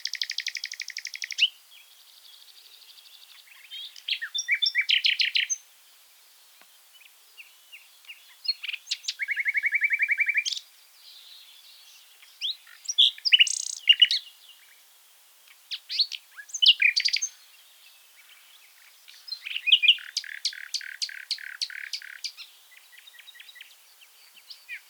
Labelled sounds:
Common Nightingale (Luscinia megarhynchos)
- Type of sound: song